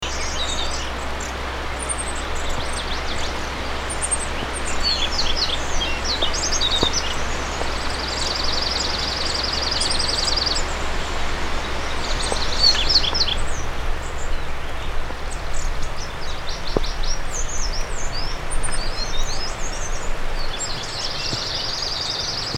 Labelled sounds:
Black-throated Bushtit (Aegithalos concinnus)
- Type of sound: call
- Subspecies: concinnus
- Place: Foping Nature Reserve, Qinling Mountains, Shaanxi, China
- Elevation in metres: 1500
- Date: 2012-05-22 05:50